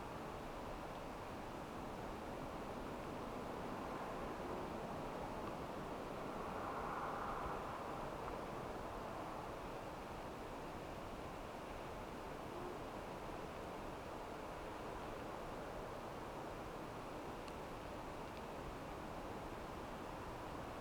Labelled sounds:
Tawny Owl (Strix aluco)
- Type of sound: song